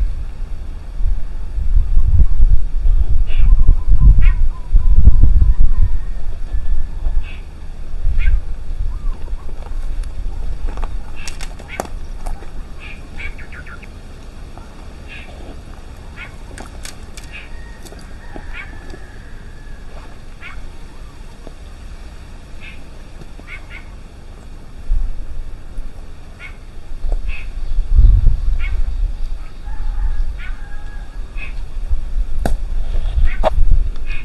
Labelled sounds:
Southern Marquesan Reed Warbler (Acrocephalus mendanae)
- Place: Ua-Pou, Northern Group, Marquesas Islands, France
- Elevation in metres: 750
- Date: 2022-03-18 08:05
- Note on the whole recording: At request of a local, the listed location is imprecise – accurate enough only to identify the island. Approximately 0.5 s section removed from ~36.1 s into the recording. This is the same bird as the other recording from approximately the same time